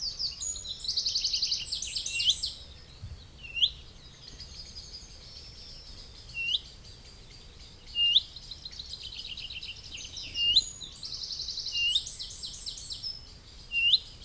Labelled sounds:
Willow Warbler (Phylloscopus trochilus)